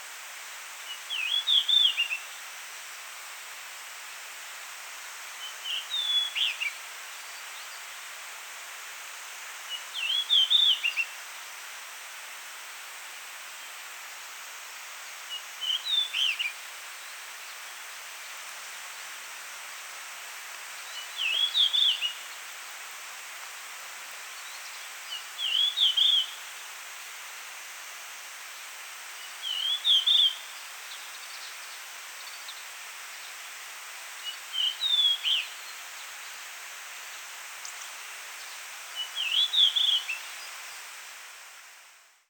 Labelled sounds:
Blue Rock Thrush (Monticola solitarius)
- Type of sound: song